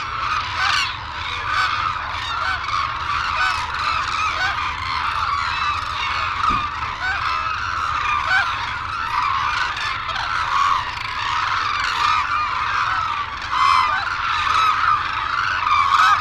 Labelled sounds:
Hooded Crane (Grus monacha)